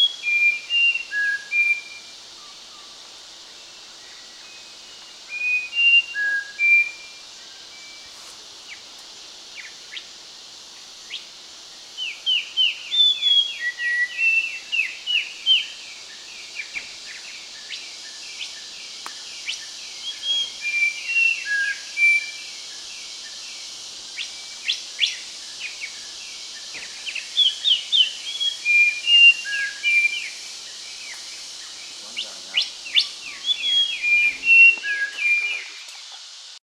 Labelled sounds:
Melodious Babbler (Malacopteron palawanense)
- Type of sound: song